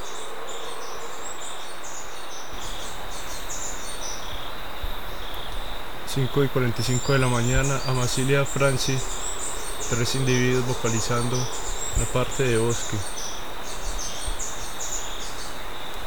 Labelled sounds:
Andean Emerald (Uranomitra franciae)
- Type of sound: song